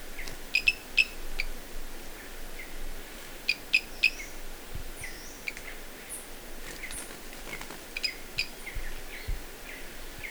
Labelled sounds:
Eared Pygmy Tyrant (Myiornis auricularis)
- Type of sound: canto